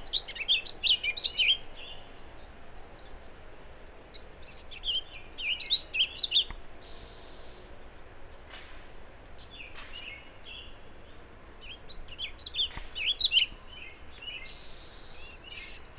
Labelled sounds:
Warbling Vireo (Vireo gilvus)